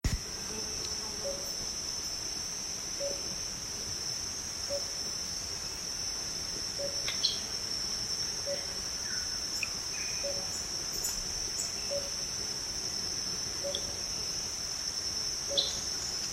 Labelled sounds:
Yellow-billed Barbet (Trachyphonus purpuratus)
- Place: Bakoumba, Lekoko, Haut-Ogooue, Gabon
- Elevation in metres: 550
- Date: 2021-08-15 08:04
- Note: In a riparian forest